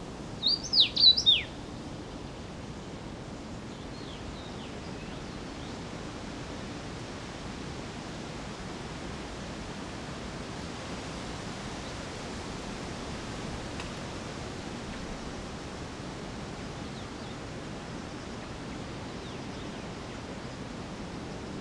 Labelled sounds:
Common Rosefinch (Carpodacus erythrinus)